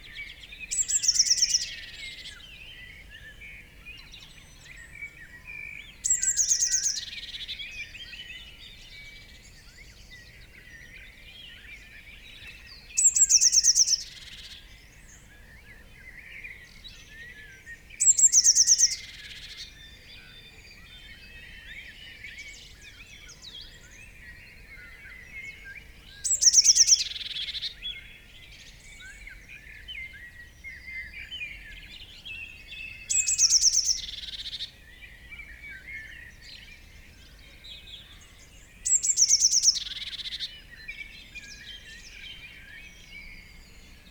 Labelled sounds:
Eurasian Blue Tit (Cyanistes caeruleus)
- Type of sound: call